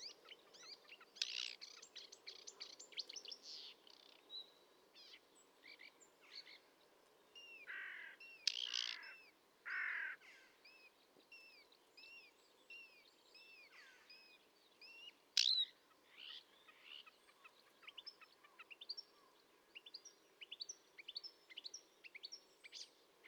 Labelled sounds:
Marsh Warbler (Acrocephalus palustris)
- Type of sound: alarm call